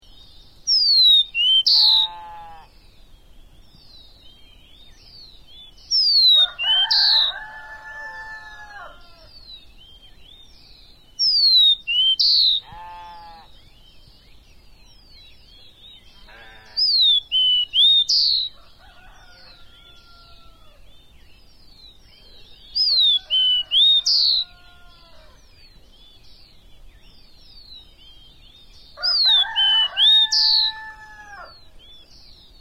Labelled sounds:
Rufous-collared Sparrow (Zonotrichia capensis)
- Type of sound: song
- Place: Titi Amaya, near Inquisivi, La Paz, Bolivia
- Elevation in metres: 3250
- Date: 1993-11-19 5:45
- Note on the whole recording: Several birds